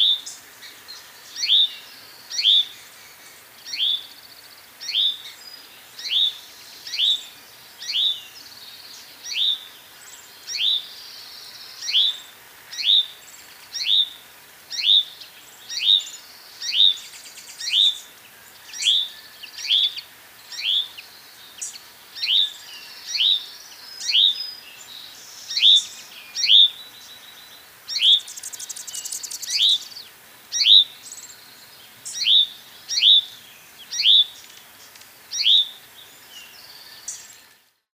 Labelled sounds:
Hutton's Vireo (Vireo huttoni)
- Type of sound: song